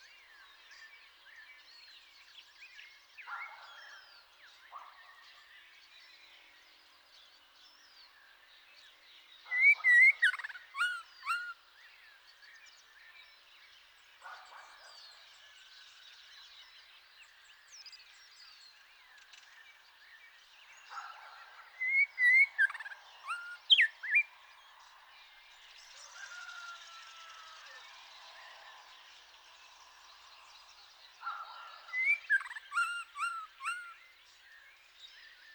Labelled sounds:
Blue Mockingbird (Melanotis caerulescens)
- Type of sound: song